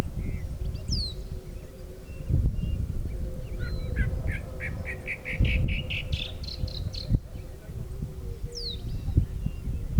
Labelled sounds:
Long-tailed Mockingbird (Mimus longicaudatus)
- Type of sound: call, song
- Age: adult
- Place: 10km west of Bagua Grande, Amazonas, Peru
- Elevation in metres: 500
- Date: 2022-11-17 16:30